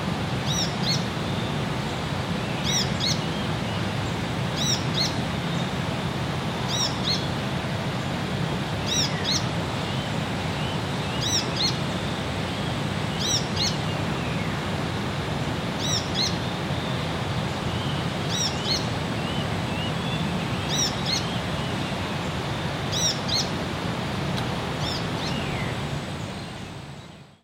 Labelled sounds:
Brown-throated Sunbird (Anthreptes malacensis)
- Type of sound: call